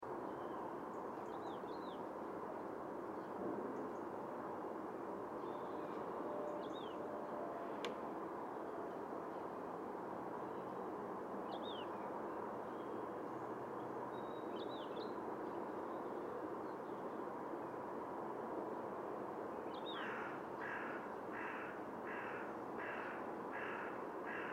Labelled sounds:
Woodlark (Lullula arborea)
- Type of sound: flight call
- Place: Thames View Hill, Chafford Hundred, United Kingdom
- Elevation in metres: 30
- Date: 2017-10-08 08:00
- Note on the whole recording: flew over at the end of a nocturnal recording session